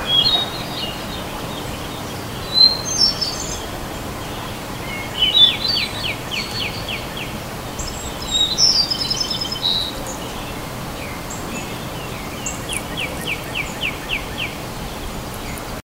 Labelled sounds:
Hermit Thrush (Catharus guttatus)
- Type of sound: song